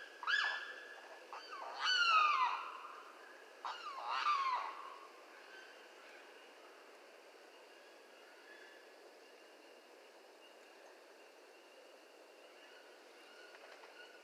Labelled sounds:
Limpkin (Aramus guarauna)
- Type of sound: call